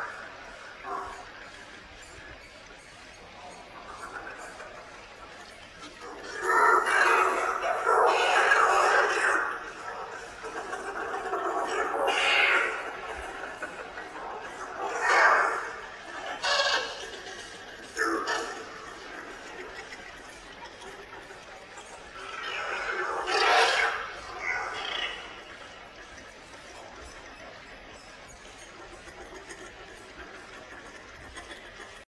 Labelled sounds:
Oilbird (Steatornis caripensis)
- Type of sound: call